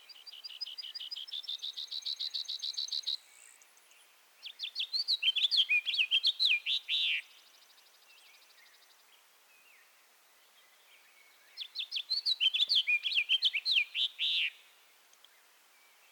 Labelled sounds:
Brewer's Sparrow (Spizella breweri)
- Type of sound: song